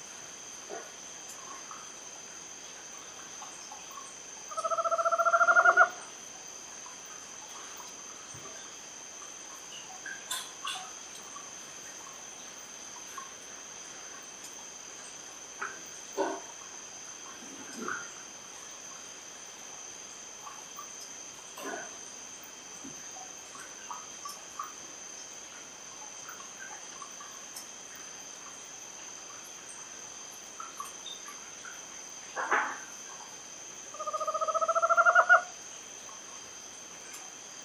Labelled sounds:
Tropical Screech Owl (Megascops choliba)
- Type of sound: song